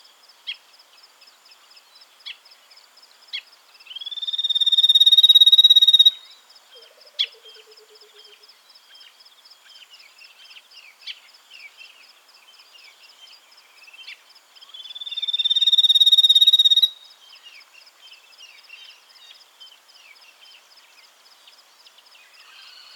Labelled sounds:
Trilling Cisticola (Cisticola woosnami)